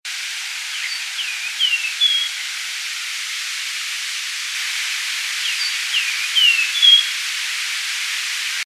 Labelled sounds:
Javan Fulvetta (Alcippe pyrrhoptera)
- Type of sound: song
- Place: Gede Pangrango National Park, West Java Province, Java, Indonesia
- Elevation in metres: 1700
- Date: 2012-11-05 11:25
- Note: Two cuts of a song phrase joined together